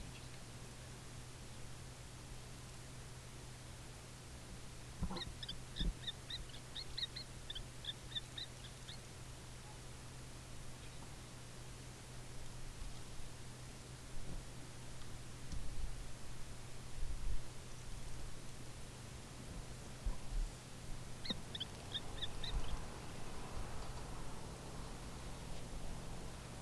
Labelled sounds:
Quailfinch (Ortygospiza atricollis)
- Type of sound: song
- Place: Maputo, Marracuene, Cidade de Maputo, Mozambique
- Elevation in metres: 0
- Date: 2016-05-15 10:30